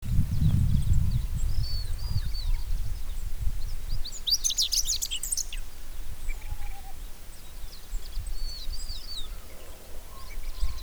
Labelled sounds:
Vinous-throated Parrotbill (Sinosuthora webbiana)
- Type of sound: song
- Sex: male
- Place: Khasan, Khasanskiy rayon, Primorskiy kray, Russian Federation
- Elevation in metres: 30
- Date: 2015-05-08 05:30